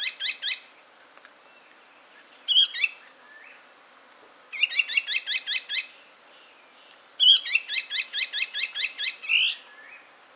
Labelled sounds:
Striated Bulbul (Alcurus striatus)